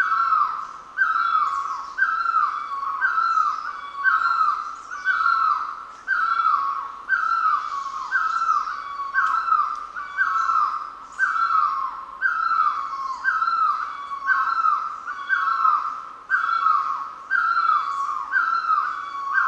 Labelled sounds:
Great Barbet (Psilopogon virens)
- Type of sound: song